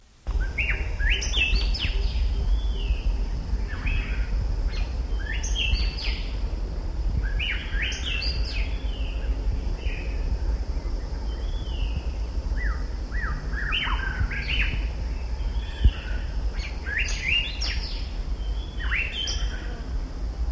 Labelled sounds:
Rufous Limestone Babbler (Gypsophila calcicola)
- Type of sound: song
- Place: (Khao Yai), at the wat (Wat Tumphaphothisat), in Phariburi Province, Thailand
- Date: 1996-06-01
- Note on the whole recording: Previously published on AVoCet as AV5179. Certainty: 100%. ID determined by: not specifically indicated; recordist normally sees birds recorded and indicates if any question; matches XC 20565. Response to playback. GPS: estimate from Google Earth